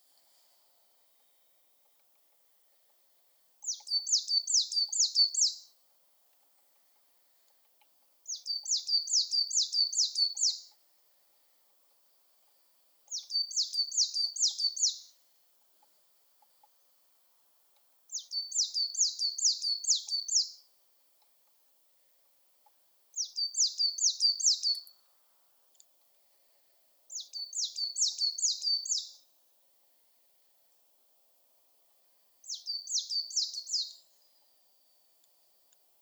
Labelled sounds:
Coal Tit (Periparus ater)
- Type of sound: song